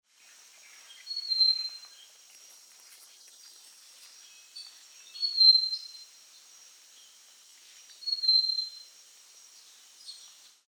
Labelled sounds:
Jameson's Wattle-eye (Platysteira jamesoni)
- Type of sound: song
- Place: Kirimia, Semuliki National Park, Bundibugyo, Western Region, Uganda
- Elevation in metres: 700
- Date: 2015-03-07 08:11
- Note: Brief song. Habitat: primary evergreen forest